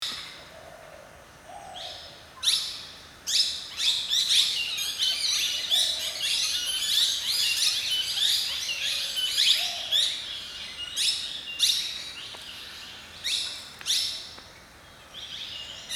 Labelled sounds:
Plum-headed Parakeet (Psittacula cyanocephala)
- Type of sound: call
- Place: Nilambur, Malappuram, Kerala, India
- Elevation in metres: 40
- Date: 2014-12-14 15:00